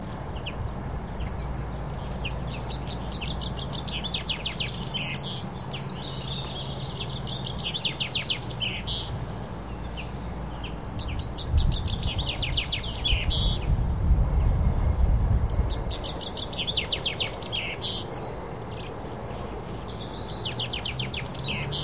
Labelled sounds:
Common Chaffinch (Fringilla coelebs)
- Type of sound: song
- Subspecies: gengleri
- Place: Lochend Woods - Dunbar - East Lothian - Scotland UK, United Kingdom
- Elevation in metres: 18
- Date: 2012-03-05 13:00